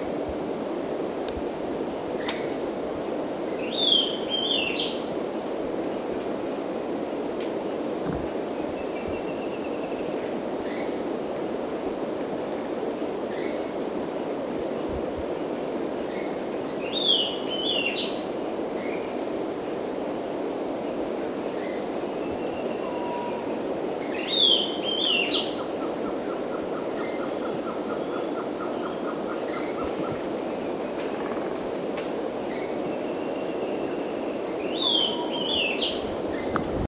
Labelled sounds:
Ringed Antpipit (Corythopis torquatus)
- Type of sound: song